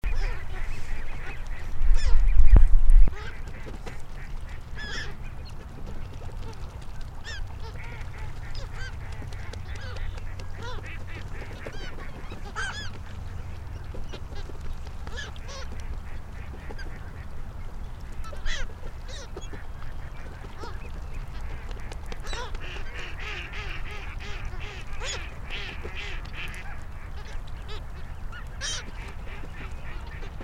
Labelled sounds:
Short-billed Gull (Larus brachyrhynchus)
- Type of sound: call
- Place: Martindale Flats, Central Saanich, Vancouver Island, BC, Canada
- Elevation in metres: 20
- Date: 2013-03-02 07:33